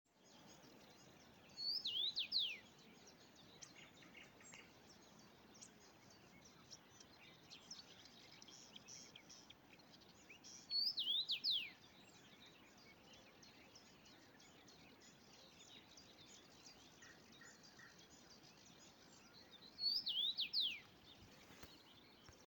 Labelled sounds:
Common Rosefinch (Carpodacus erythrinus)
- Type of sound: song
- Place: Nyköping--Brandholmens reningsverk, Sweden
- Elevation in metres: 0
- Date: 2023-06-06 05:12